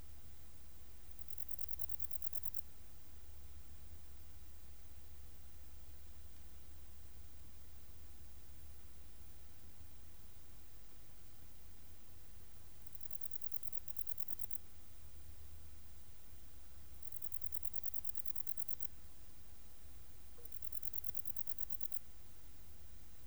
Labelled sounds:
Croatian Meadow Bush-cricket (Bicolorana kraussi)
- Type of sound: calling song
- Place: Knezak noerdl. Ill. Bistrika, Slovenia
- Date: 1981-08-24